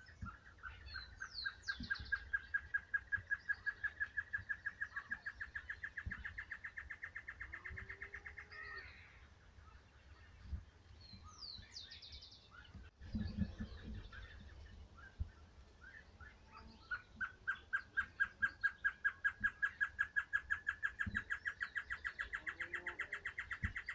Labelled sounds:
Great Antshrike (Taraba major)
- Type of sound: song